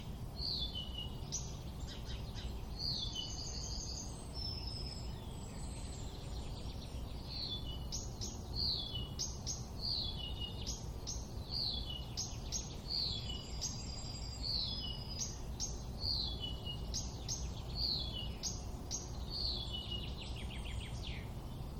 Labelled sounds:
Blyth's Reed Warbler (Acrocephalus dumetorum)
- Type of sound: song
- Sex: male
- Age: adult
- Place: Region Hannover (near Langenhagen), Niedersachsen, Germany
- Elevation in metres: 50
- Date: 2021-06-24 05:24
- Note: Tascam DR-05X – recording not modified. Recorded in ground herbal layer. Bird was mainly singing from the top of a mugwort (Artemisia vulgaris – „Beifuß“ in German) plant. Scale call is the typical song of the species, not an imitation